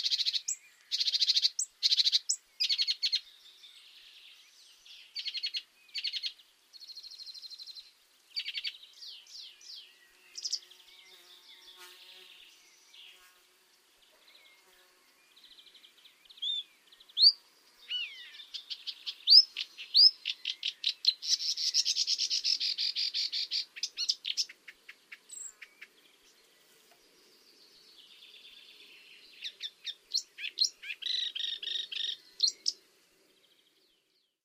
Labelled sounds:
Marsh Warbler (Acrocephalus palustris)
- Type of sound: song